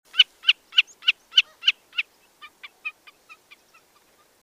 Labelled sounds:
Common Snipe (Gallinago gallinago)
- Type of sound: call
- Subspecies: faeroeensis
- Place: Hafnir, Iceland
- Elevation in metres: 10
- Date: 2010-05-30 10:00